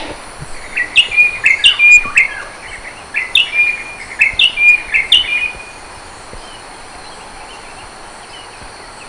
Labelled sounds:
Rufous-tailed Tailorbird (Orthotomus sericeus)
- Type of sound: song
- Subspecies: sericeus
- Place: Borneo Rainforest Lodge, Danum Valley, Sabah, Borneo, Malaysia
- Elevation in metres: 150
- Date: 2010-07-22